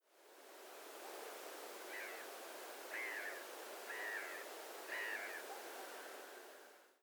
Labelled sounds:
Black-headed Gull (Chroicocephalus ridibundus)
- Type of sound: flight call, nocturnal flight call
- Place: Tychy Hetmańska (near Tychy), Tychy, śląskie, Poland
- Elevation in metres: 260
- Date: 2020-03-19 00:30